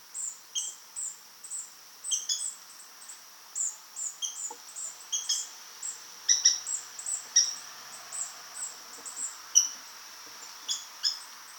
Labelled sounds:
Water Rail (Rallus aquaticus)